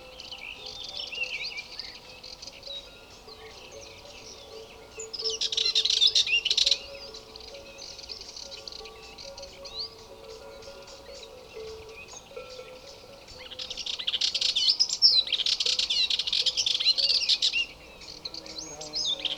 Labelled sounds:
Sardinian Warbler (Curruca melanocephala)
- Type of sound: song